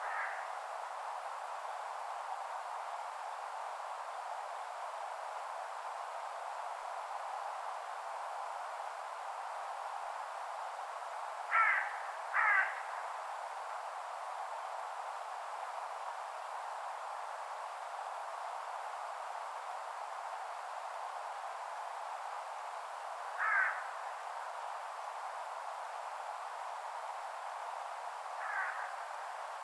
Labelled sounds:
Carrion Crow (Corvus corone)
- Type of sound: flight call